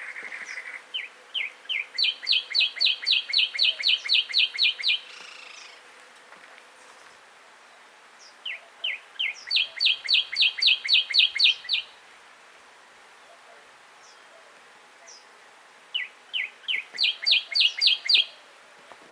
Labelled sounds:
Northern Cardinal (Cardinalis cardinalis)
- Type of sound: song